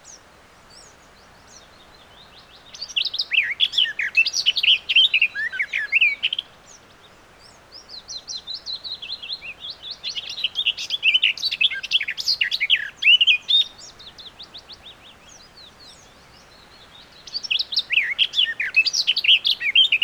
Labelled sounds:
Garden Warbler (Sylvia borin)